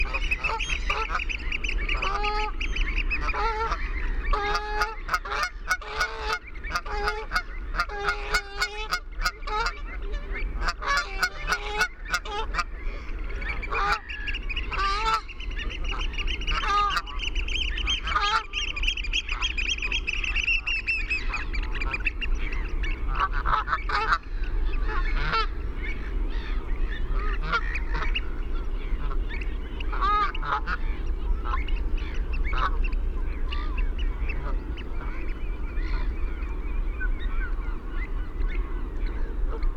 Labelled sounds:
Canada Goose (Branta canadensis)
- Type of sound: call
- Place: Suffolk Coastal District (near Gedgrave), Suffolk, England, United Kingdom
- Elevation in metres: 0
- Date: 2002-03-29
- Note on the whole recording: Canada goose soundscape ... Belpers Lagoon ... RSPB Havergate Island ... some ear rattling background noise ... recorded early morning ... time edited